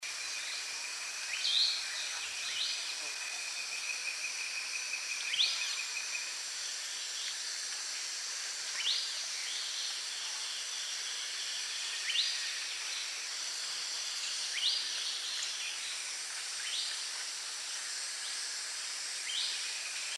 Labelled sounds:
White-winged Shrike-Tanager (Lanio versicolor)
- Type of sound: call
- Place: Parque Estadual Chandless, Santa Rosa do Purus, Acre, Brazil
- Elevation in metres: 250
- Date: 2008-08-04 11:12
- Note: DCB 624-14n